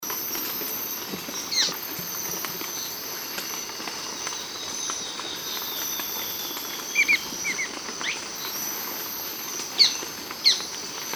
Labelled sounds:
White-flanked Antwren (Myrmotherula axillaris)
- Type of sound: call
- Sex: female
- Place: Parque Nacional da Amazônia, Brazil
- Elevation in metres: 90
- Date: 2000-09-08 06:03
- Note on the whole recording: terra firme forest - calls after playback by same female recorded in XC88617